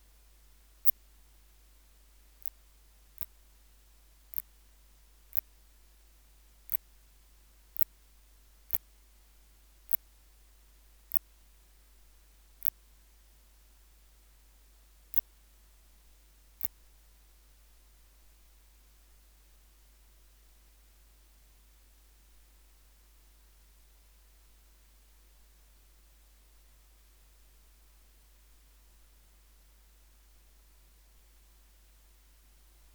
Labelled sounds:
Mediterranean Katydid (Phaneroptera nana)
- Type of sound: ? calling song